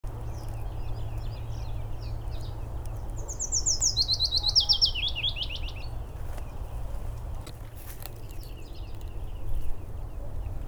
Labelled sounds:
Willow Warbler (Phylloscopus trochilus)
- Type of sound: song
- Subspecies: yakutensis
- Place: Noyabrsk, Gorod Noyabr'sk, Yamalo-Nenetskiy, Russian Federation
- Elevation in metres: 90
- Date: 2018-06-01 18:30